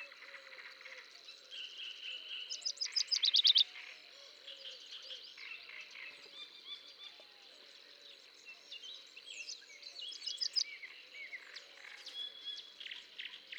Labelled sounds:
Common Chaffinch (Fringilla coelebs)